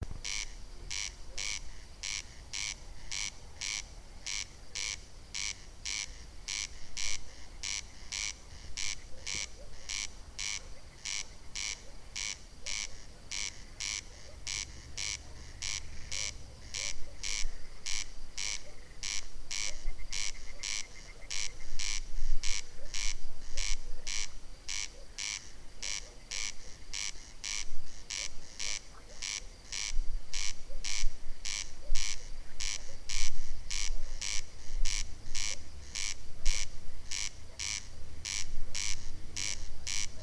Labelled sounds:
Corn Crake (Crex crex)
- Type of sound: song
- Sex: male
- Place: Gmina Żytno (near Łódź Voivodeship), radomszczański, województwo łódzkie, Poland
- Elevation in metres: 220
- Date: 2019-06-15 23:00